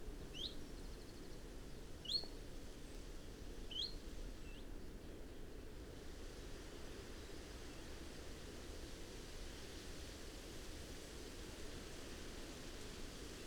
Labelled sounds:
Willow Warbler (Phylloscopus trochilus)
- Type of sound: call
- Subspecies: trochilus
- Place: Ryedale District, North Yorkshire, England, United Kingdom
- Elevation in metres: 90
- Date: 2020-07-28 05:52